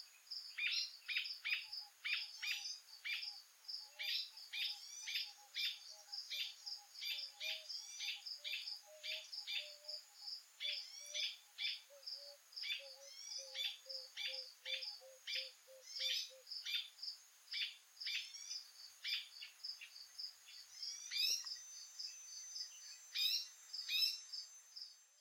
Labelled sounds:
Grey-backed Camaroptera (Camaroptera brevicaudata)